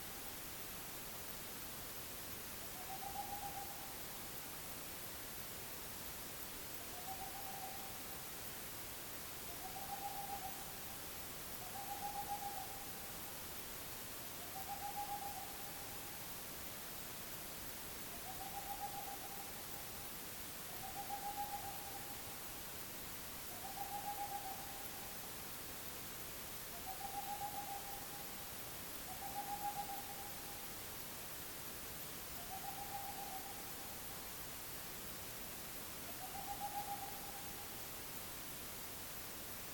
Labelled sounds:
Boreal Owl (Aegolius funereus)